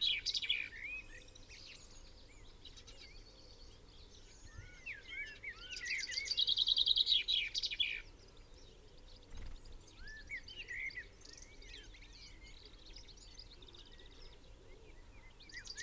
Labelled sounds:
Yellowhammer (Emberiza citrinella)